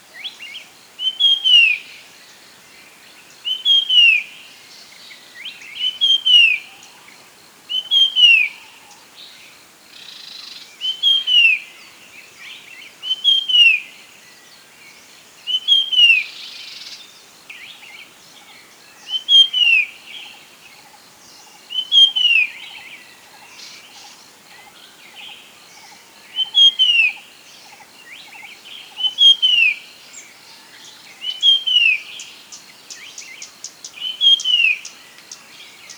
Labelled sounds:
Puff-throated Babbler (Pellorneum ruficeps)
- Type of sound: song